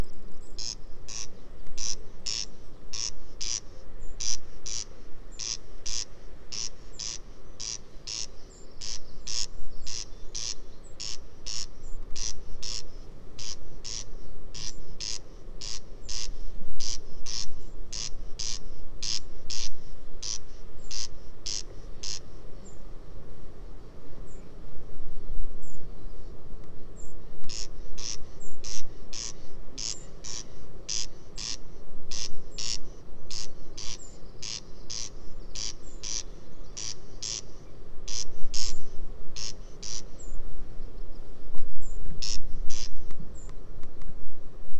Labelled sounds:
Corn Crake (Crex crex)
- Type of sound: song
- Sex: male
- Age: adult
- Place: Tory Island, County Donegal, County Donegal, Ireland
- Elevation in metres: 10
- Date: 2023-06-16 23:30